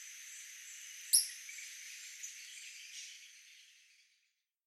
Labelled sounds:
Slaty-capped Flycatcher (Leptopogon superciliaris)
- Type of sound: call
- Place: Mindo, Pichincha, Ecuador
- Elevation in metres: 1200
- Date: 2015-02-04 10:30